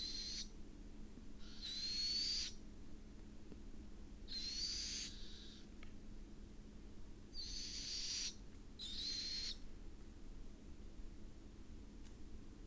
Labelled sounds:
Little Owl (Athene noctua)
- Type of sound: call